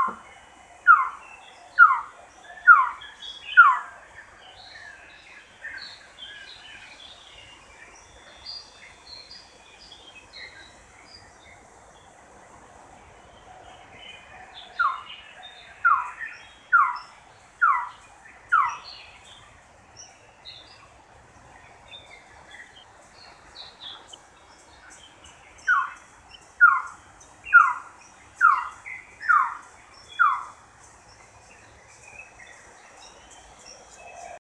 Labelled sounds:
Malabar Trogon (Harpactes fasciatus)